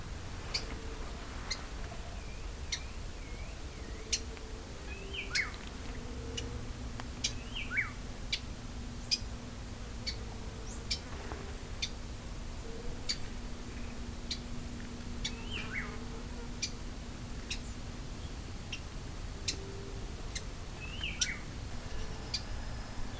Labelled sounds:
Rufous-collared Sparrow (Zonotrichia capensis)
- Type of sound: call
- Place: Taquaral de Goiás, Taquaral de Goiás, Goiás, Brazil
- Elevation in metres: 750
- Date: 2023-06-22 9:11